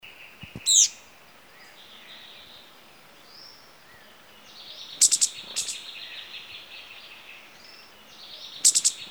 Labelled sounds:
Star-throated Antwren (Rhopias gularis)
- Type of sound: alarm call
- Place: Itatiaia National Park - Donati Hotel, Brazil
- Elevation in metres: 950
- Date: 2010-10-24 07:24